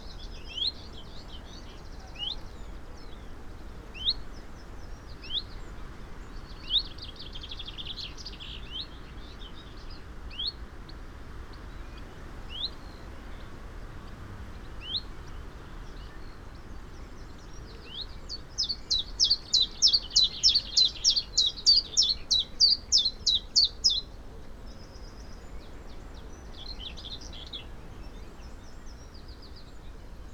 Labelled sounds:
Common Chiffchaff (Phylloscopus collybita)